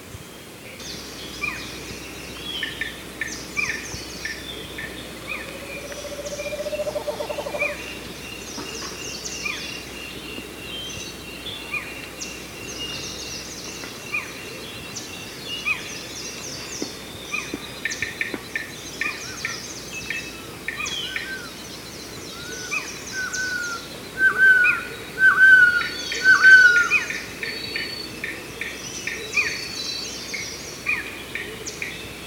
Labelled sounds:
Scaled Antpitta (Grallaria guatimalensis)
- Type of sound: song